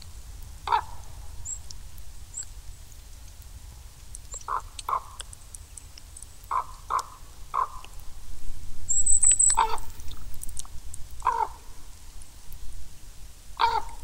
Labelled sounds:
Northern Raven (Corvus corax)
- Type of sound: call